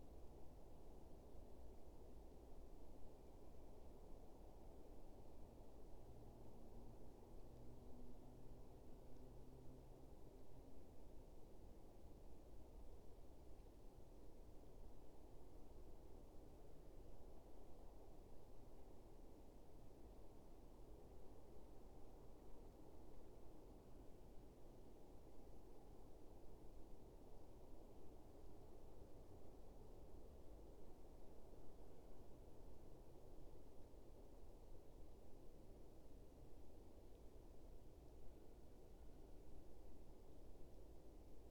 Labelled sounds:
Great Grey Owl (Strix nebulosa)
- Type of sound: song